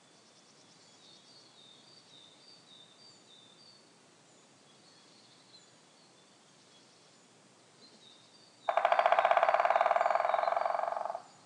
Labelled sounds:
White-backed Woodpecker (Dendrocopos leucotos)
- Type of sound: drumming